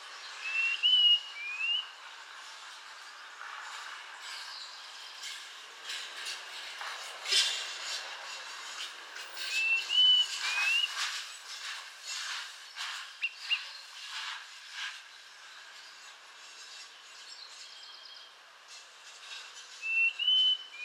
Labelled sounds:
Greater Pewee (Contopus pertinax)